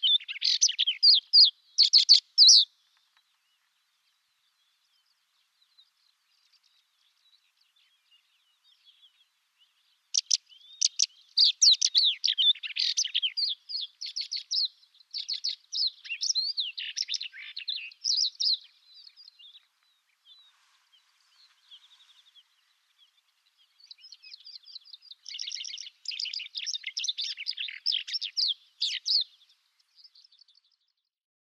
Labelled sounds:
Athi Short-toed Lark (Alaudala athensis)